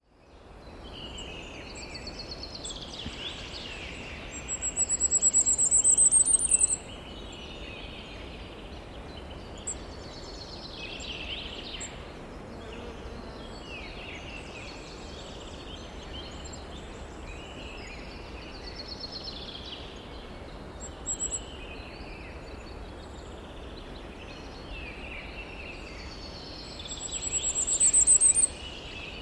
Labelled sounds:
Common Firecrest (Regulus ignicapilla)
- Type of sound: call, song
- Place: Berlin, Berlin, Germany
- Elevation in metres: 70
- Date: 2014-05-01 00:00